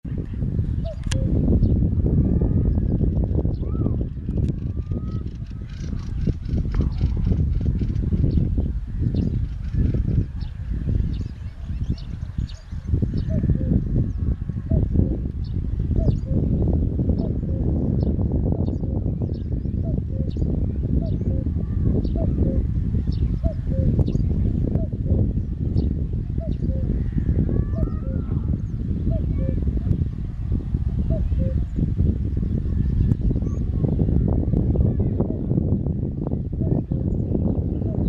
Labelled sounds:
Common Cuckoo (Cuculus canorus)
- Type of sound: song
- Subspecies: canorus
- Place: Toky, Pidvolochys'kyi district, Ternopil's'ka oblast, Ukraine
- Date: 2014-05-25